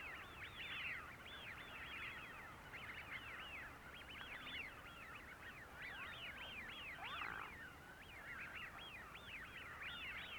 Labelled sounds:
Eurasian Wigeon (Mareca penelope)
- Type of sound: call